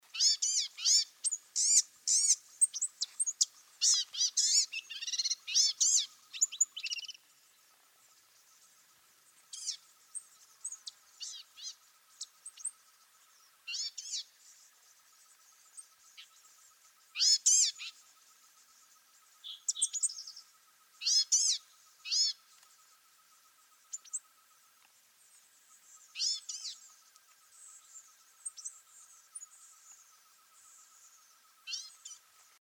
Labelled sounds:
Blue-grey Gnatcatcher (Polioptila caerulea)
- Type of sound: call, song
- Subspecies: obscura
- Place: New York Mountains, San Bernardino County, California, United States
- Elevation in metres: 1700
- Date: 1995-05-25